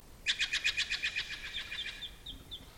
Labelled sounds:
Steller's Jay (Cyanocitta stelleri)
- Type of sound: call
- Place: Chilao Visitor Center, San Gabriel Mountains, Los Angeles County, CA, United States
- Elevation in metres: 1600
- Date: 2014-01-19 07:23
- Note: Type 2 red crossbill in the 2nd half of the recording. Habitat: Ponderosa, Jeffrey, and Coulter pines, incense cedars, bigcone Douglas firs, and live oaks. Equipment: Olympus LS-10S equipped with a Sennheiser MKE-400 short shotgun microphone. Modifications to the file: cropped at both ends. That's it